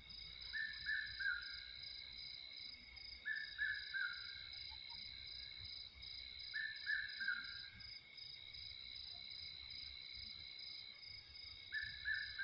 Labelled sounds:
Red-chested Cuckoo (Cuculus solitarius)
- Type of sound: song